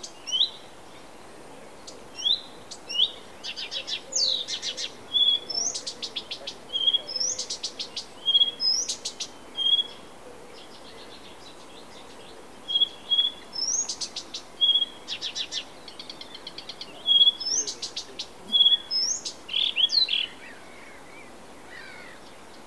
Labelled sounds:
Blyth's Reed Warbler (Acrocephalus dumetorum)